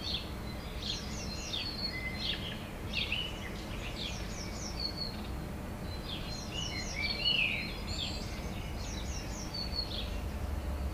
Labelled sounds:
Common Blackbird (Turdus merula)
- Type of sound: song